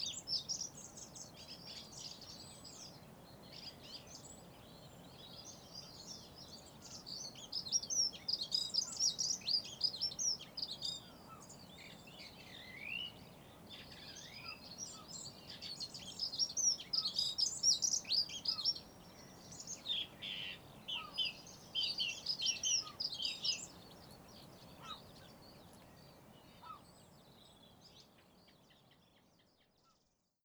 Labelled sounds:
Dunnock (Prunella modularis)
- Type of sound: song